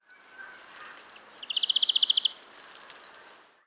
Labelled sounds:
European Greenfinch (Chloris chloris)
- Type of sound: call
- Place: Tartu, Tartu City, Tartu maakond, Estonia
- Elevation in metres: 70
- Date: 2021-01-19 10:00